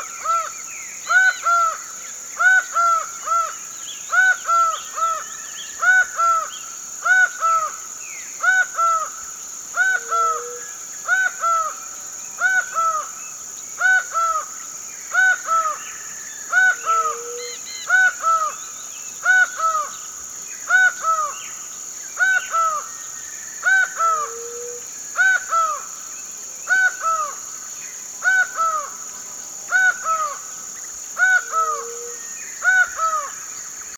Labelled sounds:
Laughing Falcon (Herpetotheres cachinnans)
- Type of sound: song